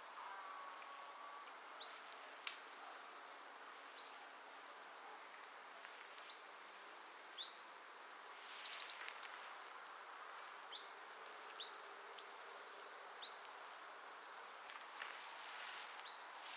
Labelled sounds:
Coal Tit (Periparus ater)
- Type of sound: call